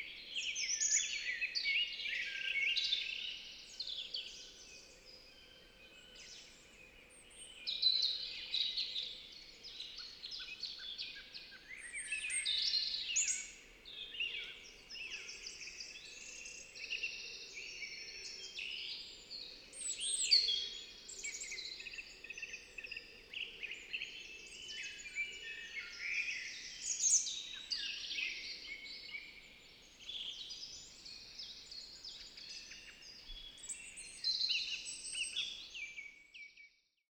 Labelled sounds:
European Robin (Erithacus rubecula)
- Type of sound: song